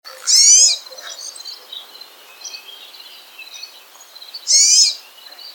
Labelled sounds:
European Serin (Serinus serinus)
- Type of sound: call
- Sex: male
- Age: adult
- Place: Turckheim, Haut-Rhin, Grand Est, France
- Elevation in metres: 240
- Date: 2017-05-01 18:00